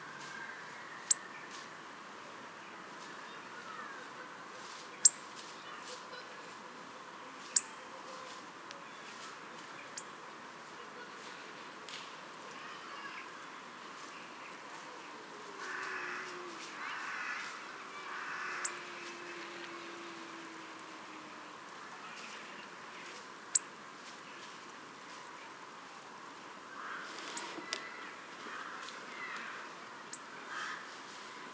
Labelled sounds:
Hawfinch (Coccothraustes coccothraustes)
- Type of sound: call